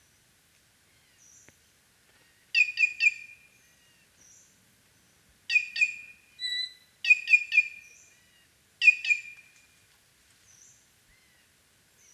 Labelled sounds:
White-naped Jay (Cyanocorax cyanopogon)